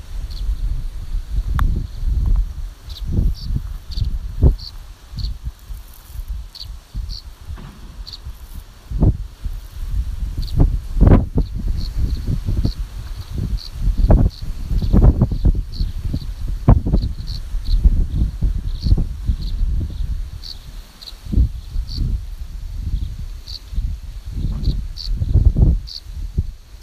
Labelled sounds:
Tree Swallow (Tachycineta bicolor)